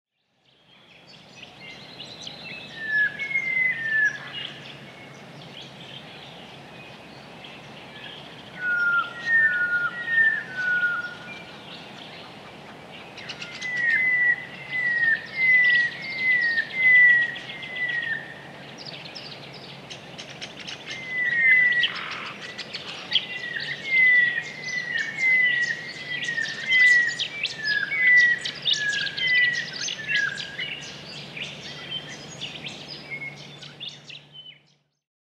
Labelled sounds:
White-winged Chough (Corcorax melanorhamphos)
- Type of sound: song
- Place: Murrawombie, Bogan Shire Council, New South Wales, Australia
- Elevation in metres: 160
- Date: 2020-09-01 16:30